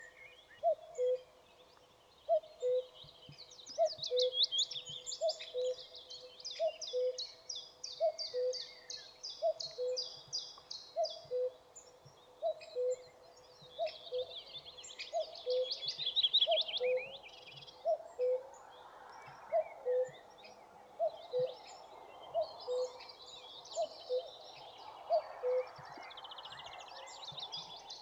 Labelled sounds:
Common Cuckoo (Cuculus canorus)
- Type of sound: song
- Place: Rochefort-en-Yvelines, Yvelines, Île-de-France, France
- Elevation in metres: 110
- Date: 2020-05-16 21:00